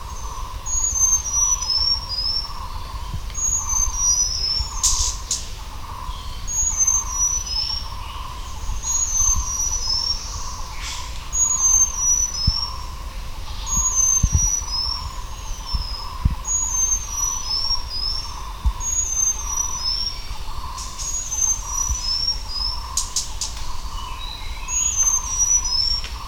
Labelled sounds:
Rufous-browed Flycatcher (Anthipes solitaris)
- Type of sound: song